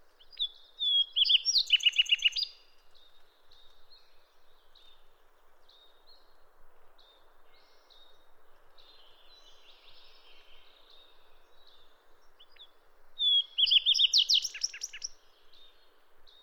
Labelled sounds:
Thick-billed Fox Sparrow (Passerella megarhyncha)
- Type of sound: song